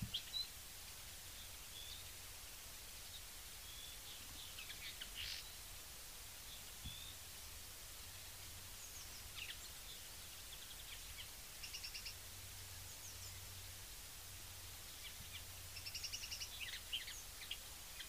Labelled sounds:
Common Linnet (Linaria cannabina)